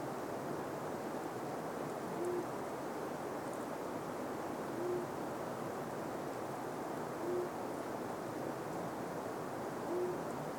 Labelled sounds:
Long-eared Owl (Asio otus)
- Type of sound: song